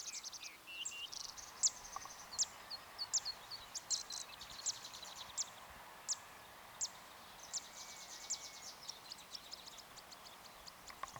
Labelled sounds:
Zitting Cisticola (Cisticola juncidis)
- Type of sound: song
- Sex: male
- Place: Al Husayni, Sabyaa, Jazan, Saudi Arabia
- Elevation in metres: 60
- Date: 2021-05-15 07:30